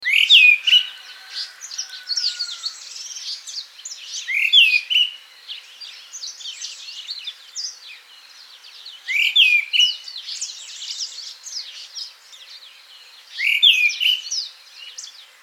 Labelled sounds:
Olive Thrush (Turdus olivaceus)
- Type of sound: song
- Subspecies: transvaalensis
- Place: Kruger's Camping, Thaba Chweu Local Municipality, Ehlanzeni, Mpumalanga, South Africa
- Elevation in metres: 1300
- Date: 2019-10-31 05:55